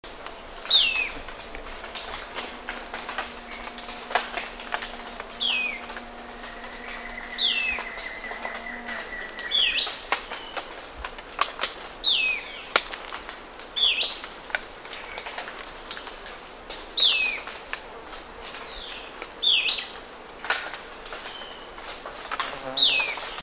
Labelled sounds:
Euler's Flycatcher (Lathrotriccus euleri)
- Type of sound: song
- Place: Beni Biological Station (Beni)., Bolivia
- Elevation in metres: 200